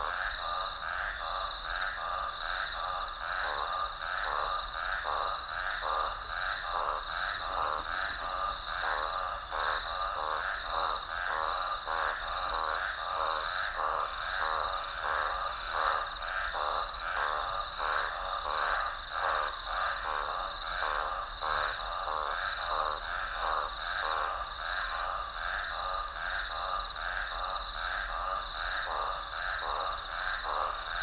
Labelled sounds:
Garman's Toad (Sclerophrys garmani)
- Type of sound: advertisement call